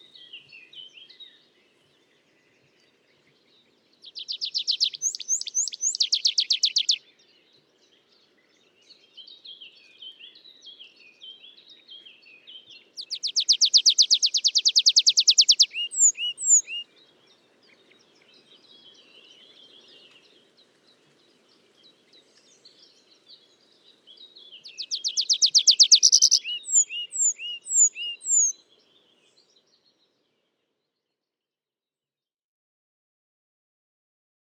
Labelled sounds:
Tree Pipit (Anthus trivialis)
- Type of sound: song